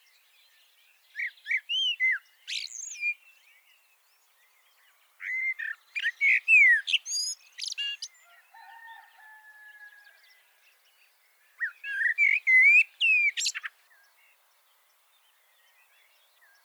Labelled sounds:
Common Blackbird (Turdus merula)
- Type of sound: song